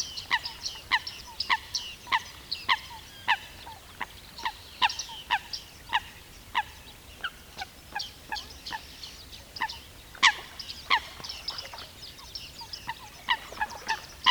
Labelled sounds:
Bearded Reedling (Panurus biarmicus)